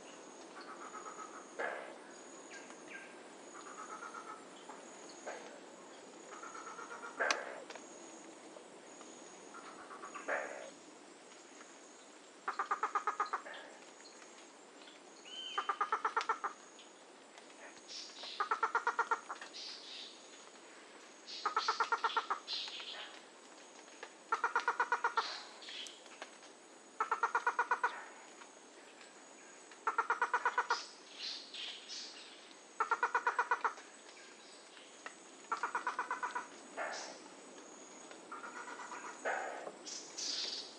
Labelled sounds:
Red-legged Crake (Rallina fasciata)